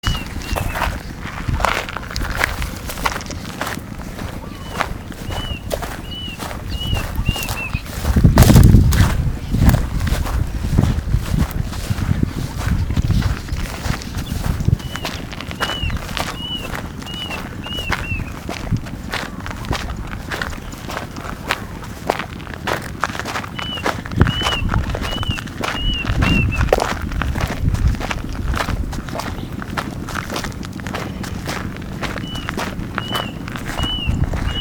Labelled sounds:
Plaintive Cuckoo (Cacomantis merulinus)
- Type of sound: song
- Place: tx. Ninh Hòa, Khánh Hòa, Vietnam
- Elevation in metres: 10
- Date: 2016-01-09 08:00